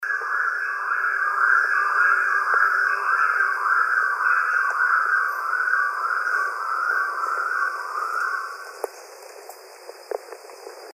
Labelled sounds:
Gorgeted Wood Quail (Odontophorus strophium)
- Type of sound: song
- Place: RNA Reinita Cielo Azul, San Vicente de Chucuri, Santander, Colombia
- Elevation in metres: 1680
- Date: 2007-06-17 07:00
- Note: chorus from a small covey, unfortunately the opening notes were cut off